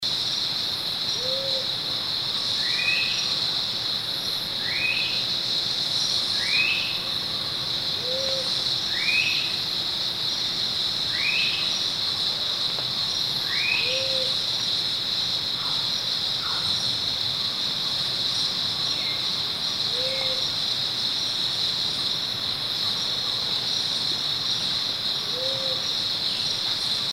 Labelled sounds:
White-headed Fruit Dove (Ptilinopus eugeniae)
- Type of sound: call
- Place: Solomon Islands Baranaigasi Ridge, Makira, Solomon Islands
- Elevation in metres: 900
- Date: 2006-12-04 05:26